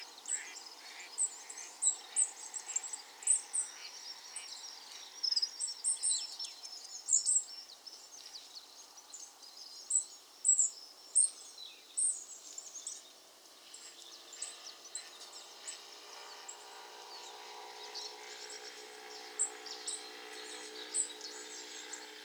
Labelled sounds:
Common Firecrest (Regulus ignicapilla)
- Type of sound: call, flight call, modulated calls
- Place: Arrondissement de Quimper (near Cléden-Cap-Sizun), Finistere, Brittany, France
- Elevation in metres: 60
- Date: 2023-10-15 08:30